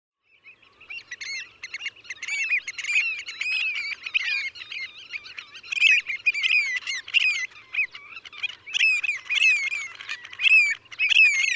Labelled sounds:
Pied Avocet (Recurvirostra avosetta)
- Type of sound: call
- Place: Scherpenisse, Tholen, Zeeland, Netherlands
- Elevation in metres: 0
- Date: 2019-05-23 08:10